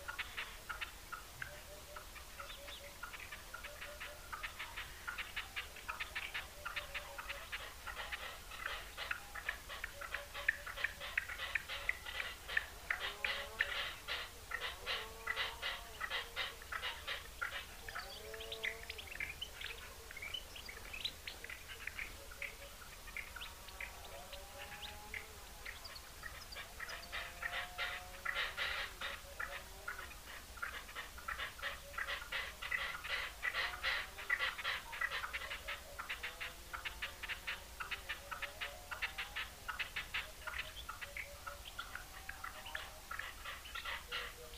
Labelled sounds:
Red-legged Partridge (Alectoris rufa)
- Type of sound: song